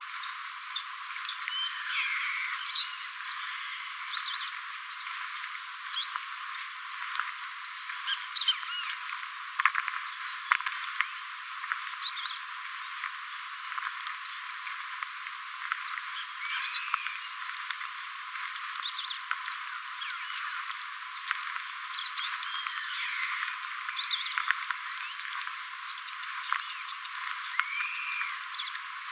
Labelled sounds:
Yellow-headed Caracara (Milvago chimachima)
- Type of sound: call
- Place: Bachaquero, Venezuela
- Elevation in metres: 0
- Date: 2011-03-14 10:30